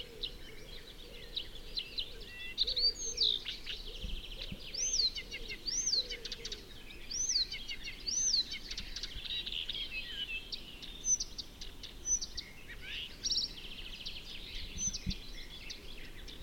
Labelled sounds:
Blyth's Reed Warbler (Acrocephalus dumetorum)
- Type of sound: song